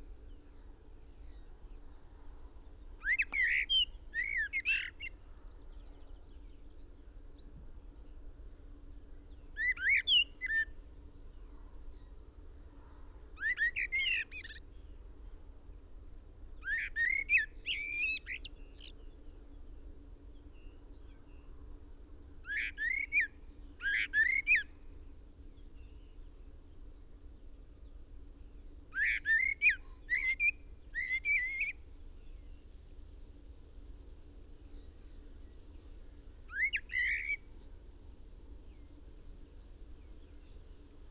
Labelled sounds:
Common Blackbird (Turdus merula)
- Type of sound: song